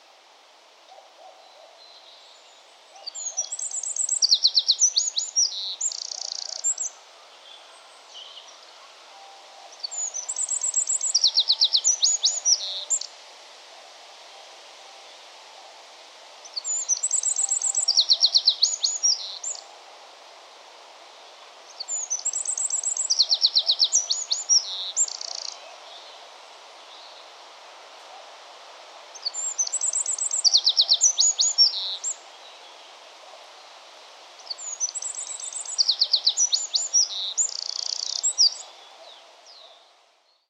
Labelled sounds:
Eurasian Wren (Troglodytes troglodytes)
- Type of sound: song